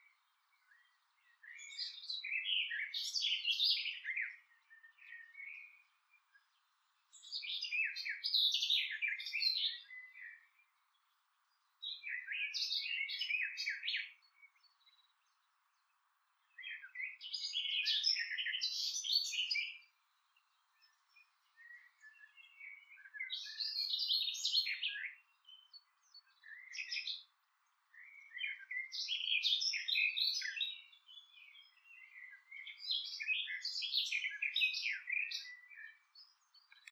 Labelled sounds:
Garden Warbler (Sylvia borin)
- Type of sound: song